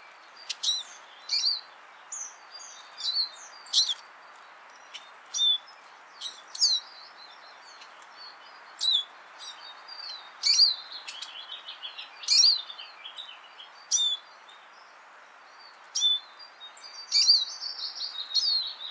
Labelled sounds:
Eurasian Siskin (Spinus spinus)